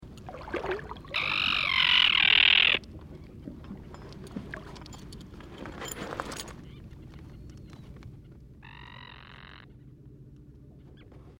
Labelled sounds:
White-cheeked Tern (Sterna repressa)
- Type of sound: call
- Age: adult
- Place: Gayal, Al Bad, Tabuk Province, Saudi Arabia
- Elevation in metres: 0
- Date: 2021-05-31 08:30